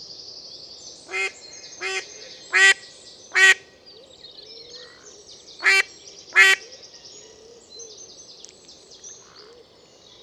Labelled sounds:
Mallard (Anas platyrhynchos)
- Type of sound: alarm call